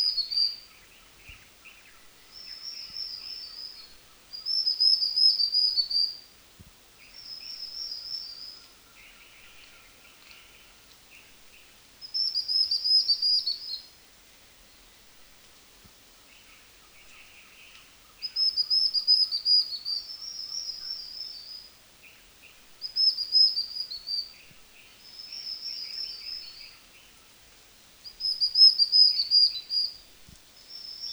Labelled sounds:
White-bibbed Antbird (Myrmoderus loricatus)
- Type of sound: song